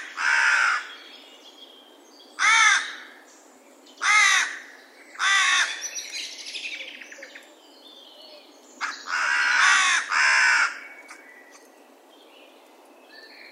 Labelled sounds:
Carrion Crow (Corvus corone)
- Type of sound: call